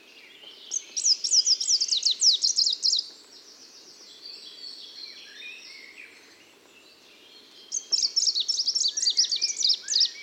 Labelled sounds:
Greenish Warbler (Phylloscopus trochiloides)
- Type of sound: song